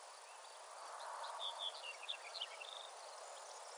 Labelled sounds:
Black-headed Bunting (Emberiza melanocephala)
- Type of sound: song
- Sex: male
- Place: Plateau de Valensole, France
- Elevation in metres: 650
- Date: 2023-06-23 19:30
- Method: in the hand